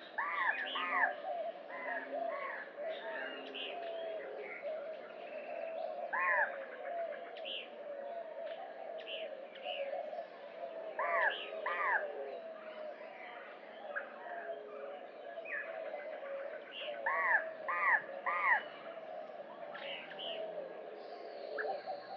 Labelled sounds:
Red-billed Pigeon (Patagioenas flavirostris)